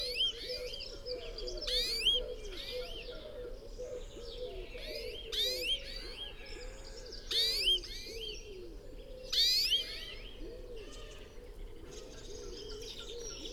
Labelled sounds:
European Greenfinch (Chloris chloris)
- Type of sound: call
- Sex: female, male
- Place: Ryedale District (near Helperthorpe), North Yorkshire, England, United Kingdom
- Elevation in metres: 80
- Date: 2012-03-02 06:40
- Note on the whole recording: Greenfinch soundscape ... not filtered ... parabolic